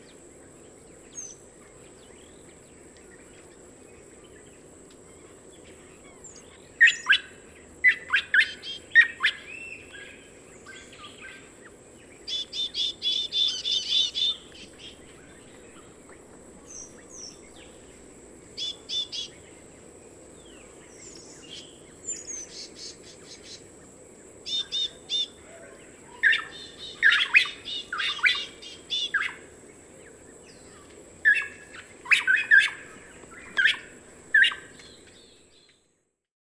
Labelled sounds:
Polynesian Wattled Honeyeater (Foulehaio carunculatus)